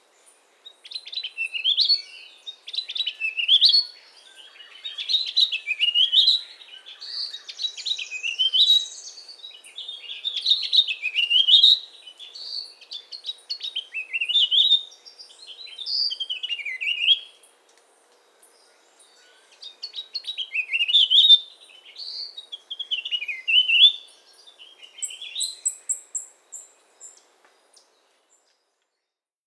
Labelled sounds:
Russet-crowned Warbler (Myiothlypis coronata)
- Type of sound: song
- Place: Ibagué, Tolima, Colombia
- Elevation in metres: 2100
- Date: 2020-07-22 09:00